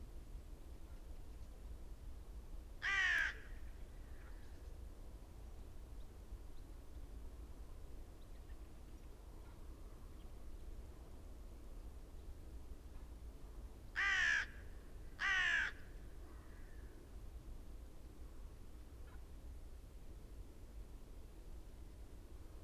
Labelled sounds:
Carrion Crow (Corvus corone)
- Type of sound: call
- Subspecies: corone
- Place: Ryedale District, (near West Heslerton), North Yorkshire, England, United Kingdom
- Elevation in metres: 170
- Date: 2020-11-23 08:32